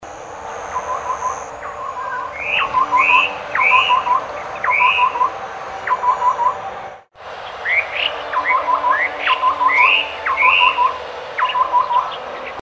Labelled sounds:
Taiwan Scimitar Babbler (Pomatorhinus musicus)
- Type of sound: song
- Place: Shenkeng, Taipei County, Taiwan
- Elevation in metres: 50
- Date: 2008-04-22
- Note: N25°0’13.95 E121°37’39.57